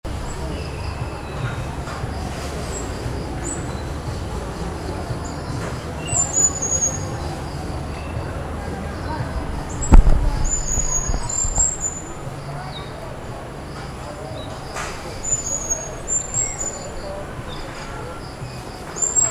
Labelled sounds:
Guaiabero (Bolbopsittacus lunulatus)
- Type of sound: song
- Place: Subic Bay, Luzon, Philippines
- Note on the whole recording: High-pitched whistling song